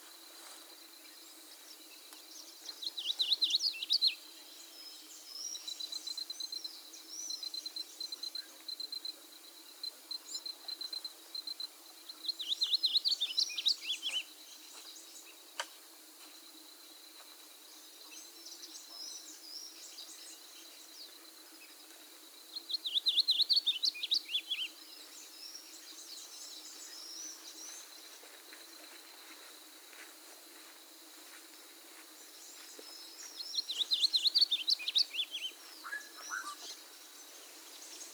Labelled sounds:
Southern Yellowthroat (Geothlypis velata)
- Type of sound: song